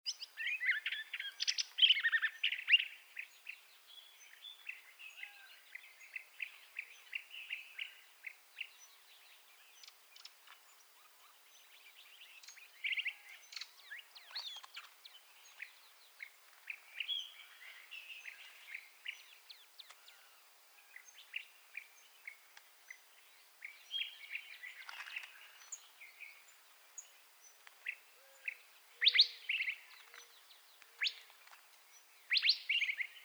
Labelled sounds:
Curve-billed Thrasher (Toxostoma curvirostre)
- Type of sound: call, song
- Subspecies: celsum
- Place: Portal, Arizona, United States
- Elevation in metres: 1400
- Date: 2013-05-16 04:59
- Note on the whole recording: snatches of song at the start and end, with faint rattles and many 2-note calls (like the middle note omitted from the 3-note typical call)